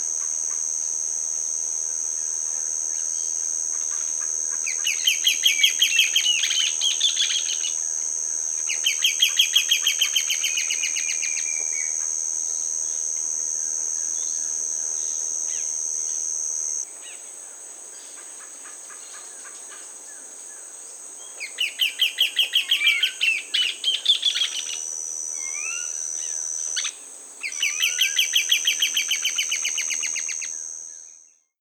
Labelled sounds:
Dusky Antbird (Cercomacroides tyrannina)
- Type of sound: song